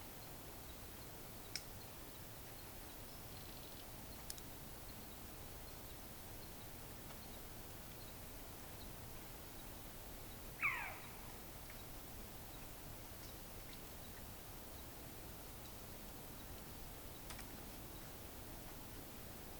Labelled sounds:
Australian Owlet-nightjar (Aegotheles cristatus)
- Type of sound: call